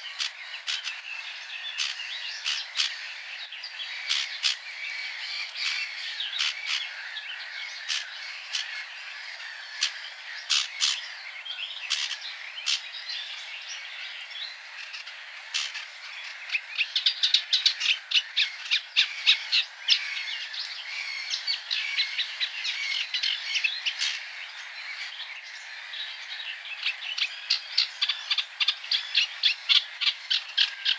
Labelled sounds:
Eurasian Reed Warbler (Acrocephalus scirpaceus)